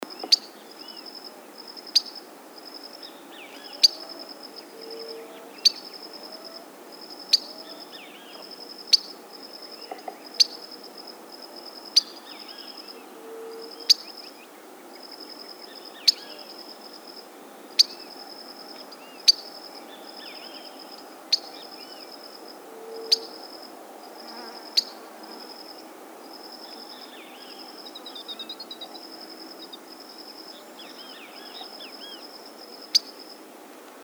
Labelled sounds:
Blue Grosbeak (Passerina caerulea)
- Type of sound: call
- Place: Comayagua, Comayagua, Comayagua Department, Honduras
- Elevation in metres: 650
- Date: 2023-06-03 05:57
- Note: Birds recorded within the limits of Palmerola International Airport. Thorn second-growth forest. the bird was perched on an Acacia sp